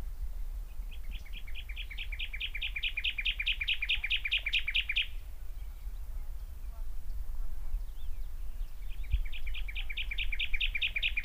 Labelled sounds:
Bangwa Forest Warbler (Bradypterus bangwaensis)
- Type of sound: song